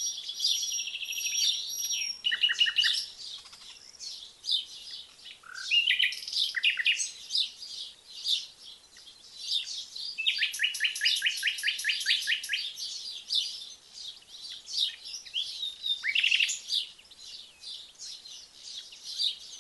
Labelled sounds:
House Sparrow (Passer domesticus)